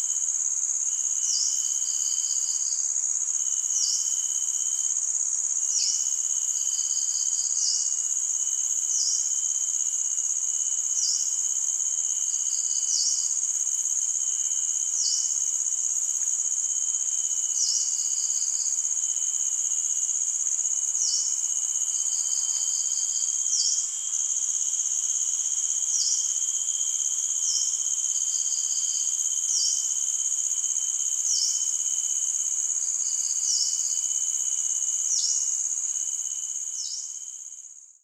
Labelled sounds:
Yellow-browed Warbler (Phylloscopus inornatus)
- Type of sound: call